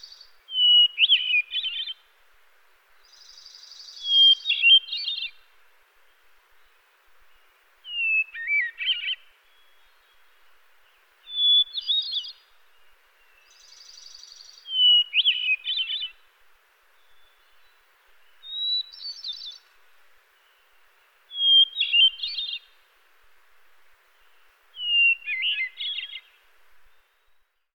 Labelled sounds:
Hermit Thrush (Catharus guttatus)
- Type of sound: song